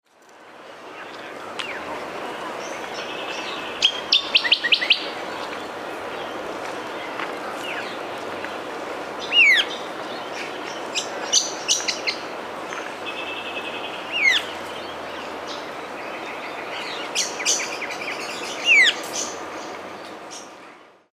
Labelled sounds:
Australasian Figbird (Sphecotheres vieilloti)
- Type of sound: song
- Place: Cairns, Queensland, Australia
- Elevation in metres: 0
- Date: 2015-08-09 09:30
- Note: habitat: botanic garden